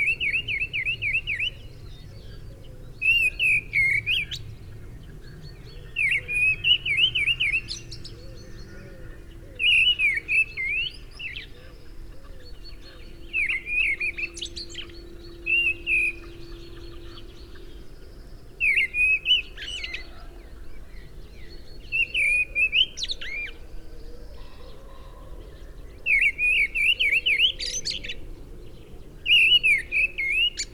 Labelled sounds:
Mistle Thrush (Turdus viscivorus)
- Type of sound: song